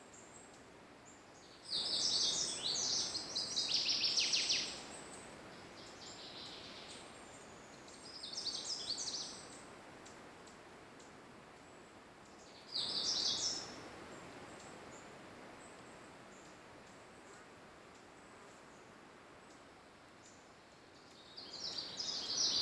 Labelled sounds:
Canada Warbler (Cardellina canadensis)
- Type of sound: song